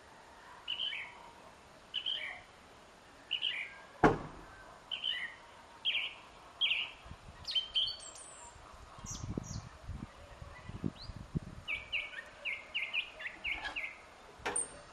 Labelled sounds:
Song Thrush (Turdus philomelos)
- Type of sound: song